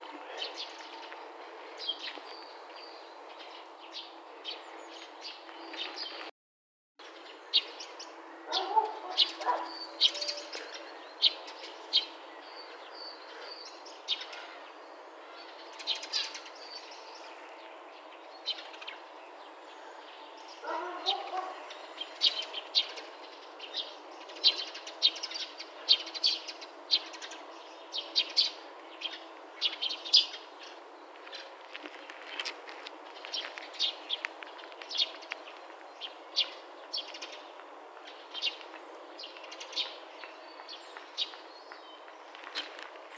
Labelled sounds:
Eurasian Tree Sparrow (Passer montanus)
- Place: Bobingen / Schwettinger -in Bayern, Germany
- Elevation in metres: 516
- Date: 2021-03-08